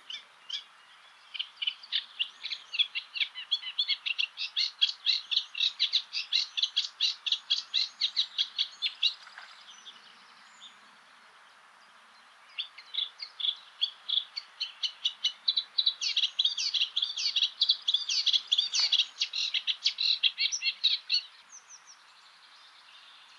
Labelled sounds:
Eurasian Reed Warbler (Acrocephalus scirpaceus)
- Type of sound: song